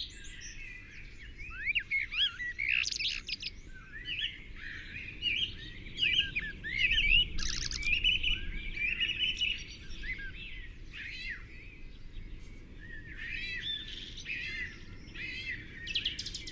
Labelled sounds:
Common Blackbird (Turdus merula)
- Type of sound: song